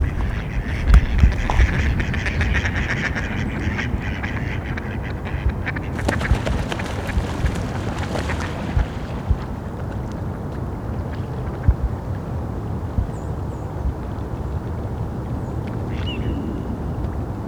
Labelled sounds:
Mallard (Anas platyrhynchos)
- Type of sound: duet
- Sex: female, male
- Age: adult
- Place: Lenape Park (near Cranford), Union County, New Jersey, United States
- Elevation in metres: 20
- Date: 2022-12-17 07:00